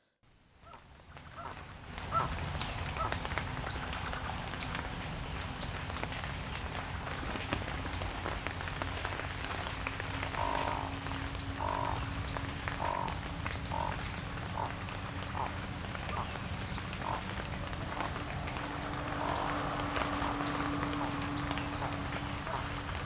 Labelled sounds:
Crimson-rumped Toucanet (Aulacorhynchus haematopygus)
- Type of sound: song
- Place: Reserva privada Yotoco, Yotoco, Valle del Cauca, Colombia
- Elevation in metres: 1600
- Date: 2003-05-30